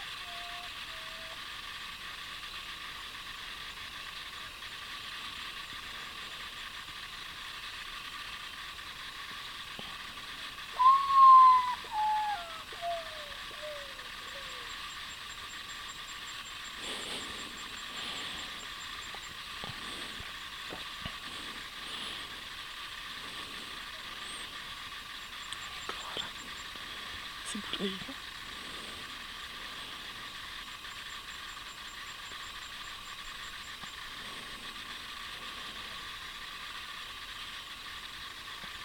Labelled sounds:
Common Potoo (Nyctibius griseus)
- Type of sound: song